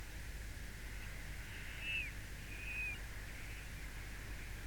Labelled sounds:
Water Rail (Rallus aquaticus)
- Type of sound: nocturnal flight call
- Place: Arrondissement d'Orléans (near Chécy), Loiret, Centre-Val de Loire, France
- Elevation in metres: 110
- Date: 2023-06-12 04:00